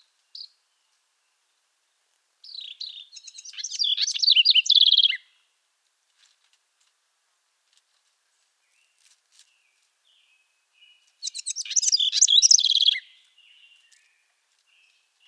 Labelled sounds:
House Wren (Troglodytes aedon)